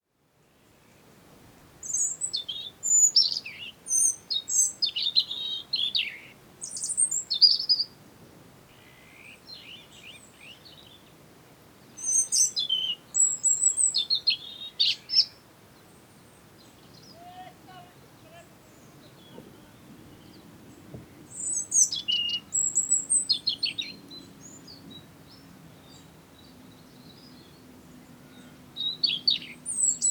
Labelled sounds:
European Robin (Erithacus rubecula)
- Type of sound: call, song
- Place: Luz, Tavira, Faro, Portugal
- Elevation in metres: 20
- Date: 2021-11-10 14:14